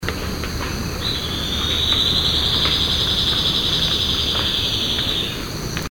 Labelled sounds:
Silvered Antbird (Sclateria naevia)
- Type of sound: song
- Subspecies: argentata
- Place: Napo: 1 km S Puerto Napo, Ecuador
- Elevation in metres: 443
- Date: 1990-11-15